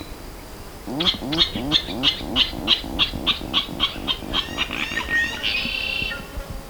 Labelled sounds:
Virginia Rail (Rallus limicola)
- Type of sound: call
- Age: adult
- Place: Mary Ann Creek Road, Okanogan Co., Washington, United States
- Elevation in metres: 1100
- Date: 2021-05-12 17:49
- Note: One of multiple birds in marsh